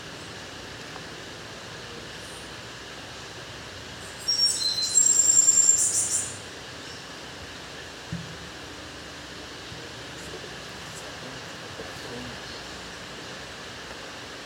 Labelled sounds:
Slate-colored Seedeater (Sporophila schistacea)
- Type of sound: song
- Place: Reserva La Esmeralda, Doima, Piedras, Tolima, Colombia
- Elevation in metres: 600
- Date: 2022-05-01 09:30